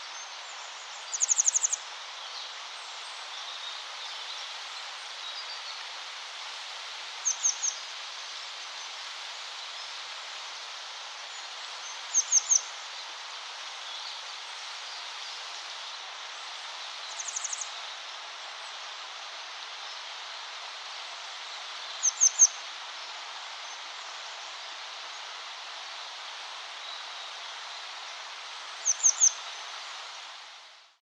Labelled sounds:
Grey Wagtail (Motacilla cinerea)